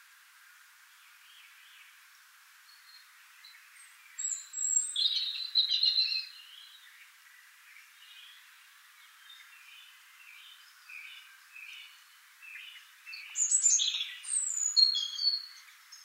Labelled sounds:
European Robin (Erithacus rubecula)
- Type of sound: song